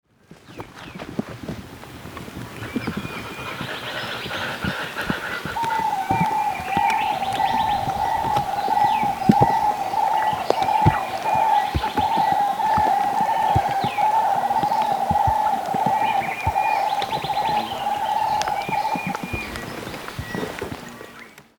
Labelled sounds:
Ross's Turaco (Tauraco rossae)
- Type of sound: call
- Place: Gwassi Hills, Kenya
- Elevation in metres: 2200
- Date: 2017-03-27 12:30